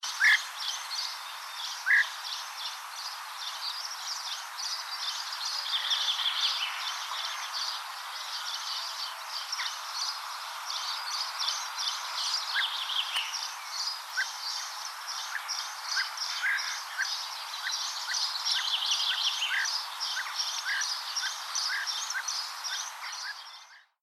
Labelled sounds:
European Bee-eater (Merops apiaster)
- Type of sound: flight call
- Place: Cabras, Provincia di Oristano, Sardegna, Italy
- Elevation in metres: 10
- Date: 2017-05-15 18:30